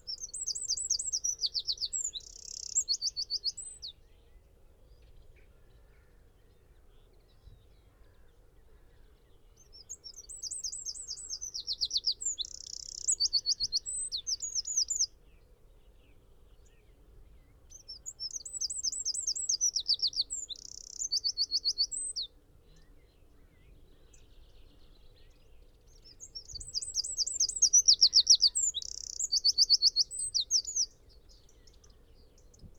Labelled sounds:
Eurasian Wren (Troglodytes troglodytes)
- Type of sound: song